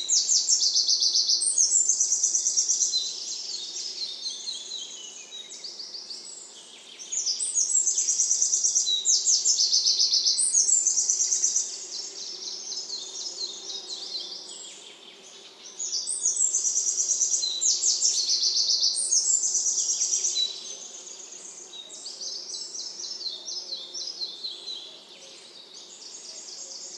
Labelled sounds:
Eurasian Wren (Troglodytes troglodytes)
- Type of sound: song